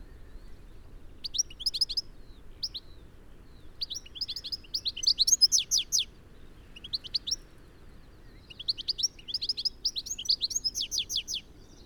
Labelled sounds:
European Goldfinch (Carduelis carduelis)
- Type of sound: call, flight call, song
- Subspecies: carduelis
- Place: Ryedale District, (near Helperthorpe), North Yorkshire, England, United Kingdom
- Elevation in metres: 80
- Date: 2019-05-08 06:08